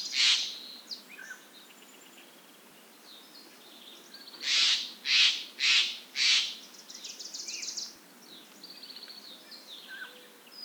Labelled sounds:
Steller's Jay (Cyanocitta stelleri)
- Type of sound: call